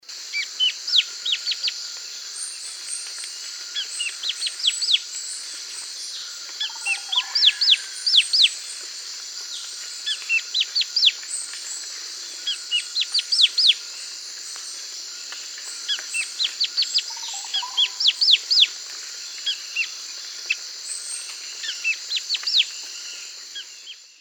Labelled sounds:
Dot-winged Antwren (Microrhopias quixensis)
- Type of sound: call
- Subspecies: bicolor
- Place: Borba, Amazonas, Brazil
- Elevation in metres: 30
- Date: 2004-08-16 06:52
- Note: Terra firme forest. Natural calls by a male